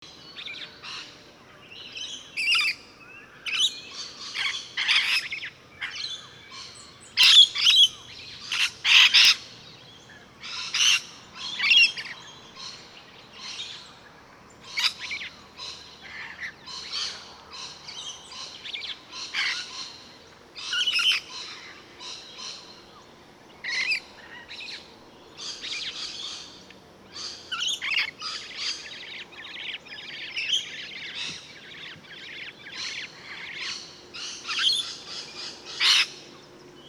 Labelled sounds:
Rainbow Lorikeet (Trichoglossus moluccanus)
- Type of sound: call
- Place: Australia-
- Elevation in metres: 360
- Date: 2011-11-05 07:00